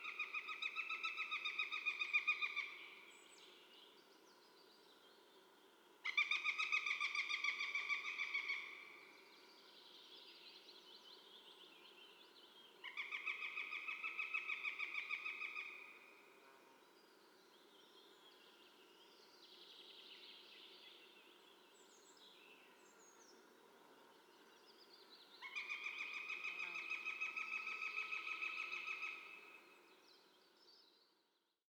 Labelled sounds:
Northern Goshawk (Accipiter gentilis)
- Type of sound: call